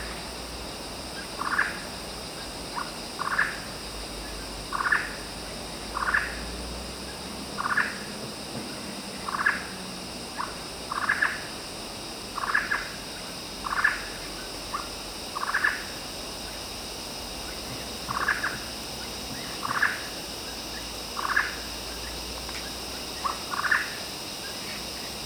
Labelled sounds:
Collared Babbler (Gampsorhynchus torquatus)
- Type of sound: call